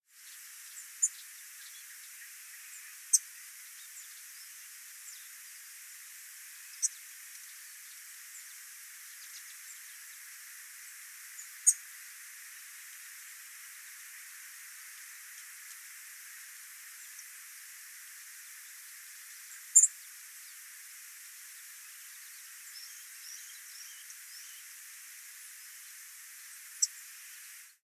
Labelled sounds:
Rust-and-yellow Tanager (Thlypopsis ruficeps)
- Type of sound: call
- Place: Apaya-Andamarca road, Junín, Peru
- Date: 2008-08-05 16:30
- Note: ID certainty 100%. (Archiv. tape 537 side A track 158 seq. A)